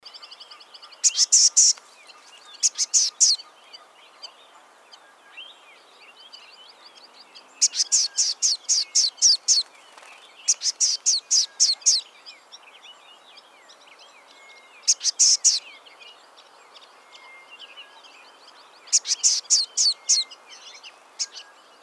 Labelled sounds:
Southern Double-collared Sunbird (Cinnyris chalybeus)
- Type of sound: call
- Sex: male
- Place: Kirstenbosch Botanical Garden, Cape Town, Western Cape, South Africa
- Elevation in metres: 130
- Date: 2019-10-17 07:53